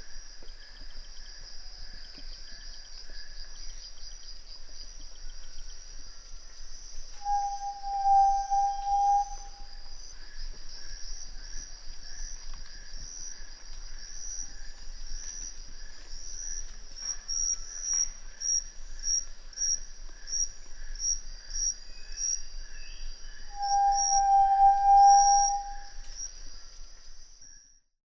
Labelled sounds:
Slaty-breasted Tinamou (Crypturellus boucardi)
- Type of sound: song